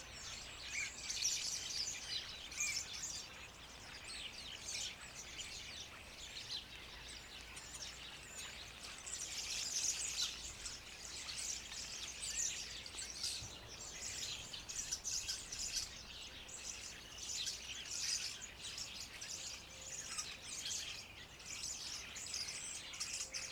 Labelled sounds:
Common Starling (Sturnus vulgaris)
- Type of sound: call